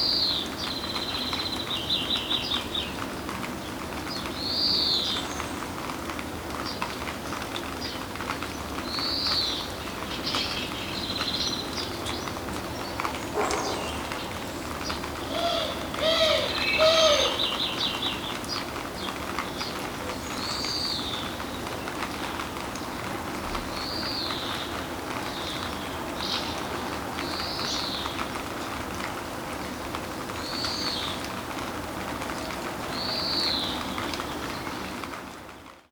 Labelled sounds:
European Greenfinch (Chloris chloris)
- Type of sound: song